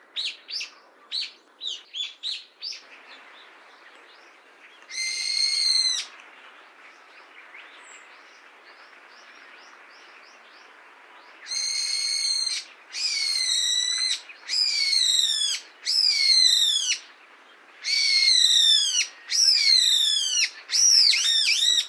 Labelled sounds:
Brown-eared Bulbul (Hypsipetes amaurotis)